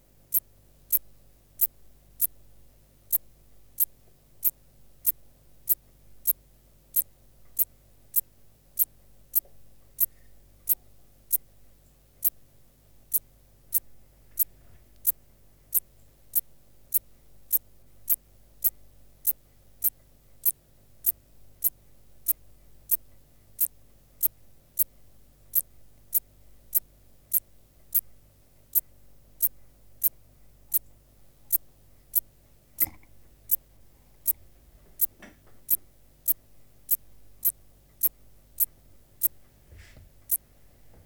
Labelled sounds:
Cyclades Marbled Bush-cricket (Eupholidoptera kykladica)
- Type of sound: calling song